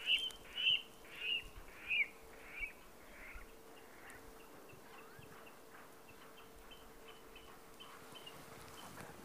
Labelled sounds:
Water Rail (Rallus aquaticus)
- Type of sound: alarm call, call
- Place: Uckermark (near Schwedt), Gatow, Fiddichower Polder, Brandenburg, Germany
- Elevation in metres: 0
- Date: 2022-04-16 21:50